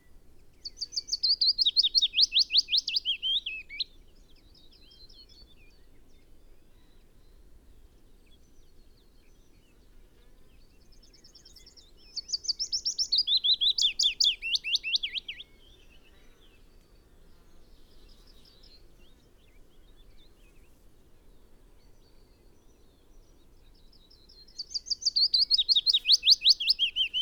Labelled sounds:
Willow Warbler (Phylloscopus trochilus)